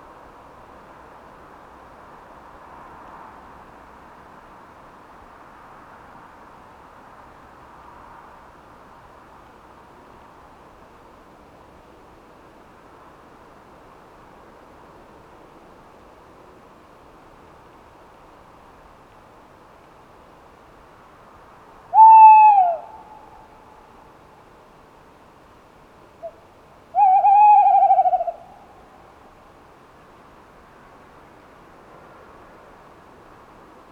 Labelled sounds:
Tawny Owl (Strix aluco)
- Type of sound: song